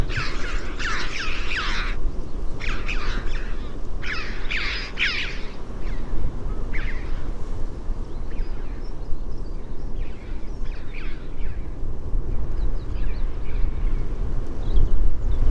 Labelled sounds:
Red-billed Chough (Pyrrhocorax pyrrhocorax)
- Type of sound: flight call
- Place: Derrynafinnia, County Cork, Ireland
- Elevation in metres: 0
- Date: 2021-04-17 10:00